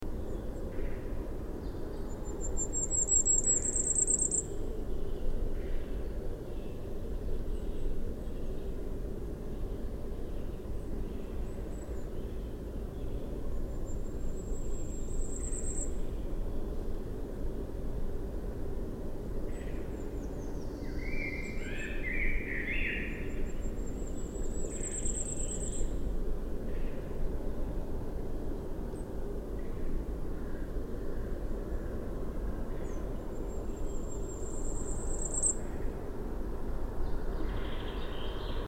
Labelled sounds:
Common Firecrest (Regulus ignicapilla)
- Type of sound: song
- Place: Norbylund, Uppsala, Uppsala län, Sweden
- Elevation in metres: 50
- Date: 2020-06-25 04:45
- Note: No wind, clear skies, 18C. Bird singing frequently